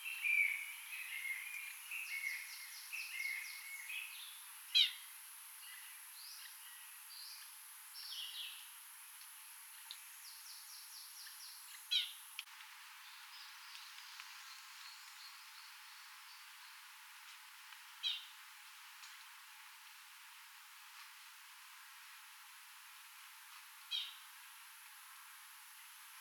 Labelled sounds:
Kinglet Manakin (Machaeropterus regulus)
- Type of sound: call